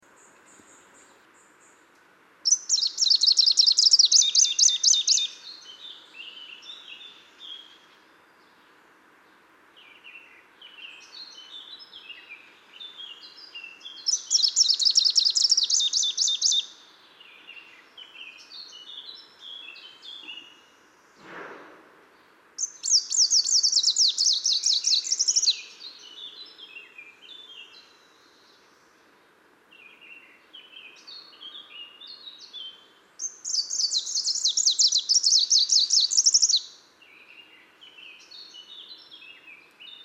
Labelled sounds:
Greenish Warbler (Phylloscopus trochiloides)
- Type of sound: song
- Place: Cytadela Park, Poznań, Wielkopolskie Voivodeship, Poland
- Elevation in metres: 90
- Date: 2014-06-06 07:30